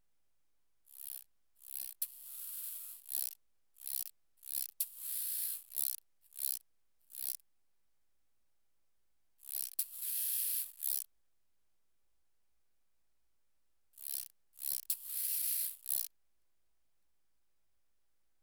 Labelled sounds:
Arcyptera fusca
- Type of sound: calling song
- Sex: male
- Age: adult
- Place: Vaucluse, Montagne de Lure, pastures near summit, France
- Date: 1995-08-21 23:20
- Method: studio recording
- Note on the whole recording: Calling song, specimen in coll., 30°C, mic att., mic 5cm hoger, na schemer, leg. EvN, sett:1,5, soc:m